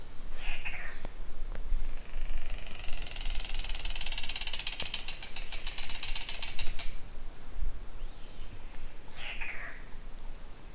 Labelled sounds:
Squirrel Cuckoo (Piaya cayana)
- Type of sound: call, rattle
- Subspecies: macroura
- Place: Secretário, Petrópolis, Rio de Janeiro, Brazil
- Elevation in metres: 550
- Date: 2018-06-02 10:00